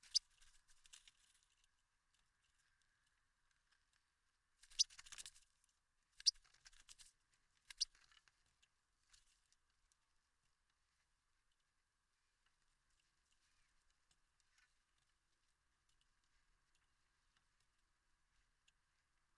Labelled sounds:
Audubon's Warbler (Setophaga auduboni)
- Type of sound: call